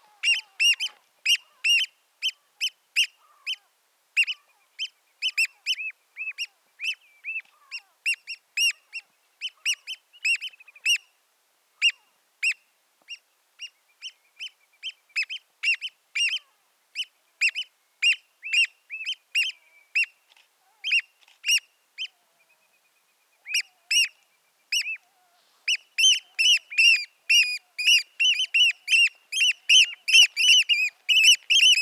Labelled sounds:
Eurasian Oystercatcher (Haematopus ostralegus)